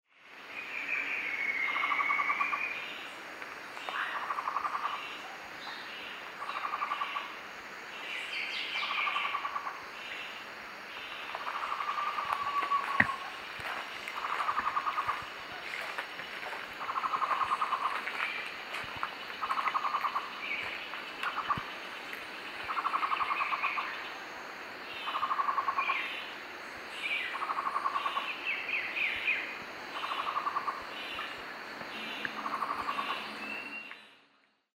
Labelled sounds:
Lattice-tailed Trogon (Trogon clathratus)
- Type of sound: call
- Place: Quebrada Gonzalez, Braulio Carrillo NP, Limon, Costa Rica
- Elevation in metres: 550
- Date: 2010-02-13 09:57
- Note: Interaction calls from a group of 3-4 birds